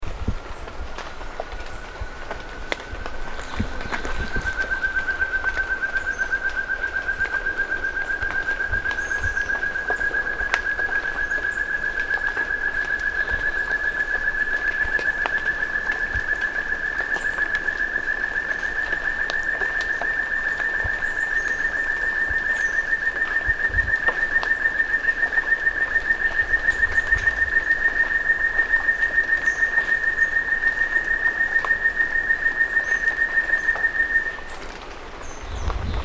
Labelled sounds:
Barred Antthrush (Chamaeza mollissima)
- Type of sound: song
- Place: Napo, Ecuador
- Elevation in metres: 1500
- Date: 2014-07-11 09:00